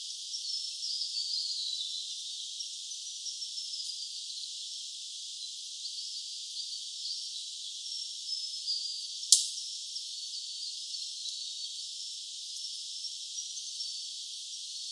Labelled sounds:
Olive Sunbird (Cyanomitra olivacea)
- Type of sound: song